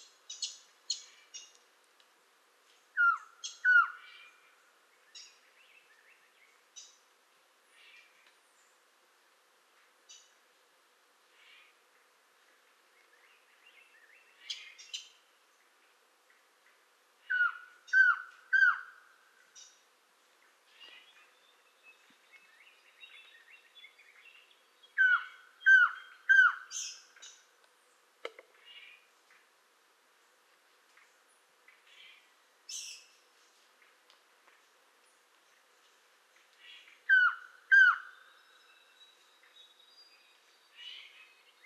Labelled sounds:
Collared Trogon (Trogon collaris)
- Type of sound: song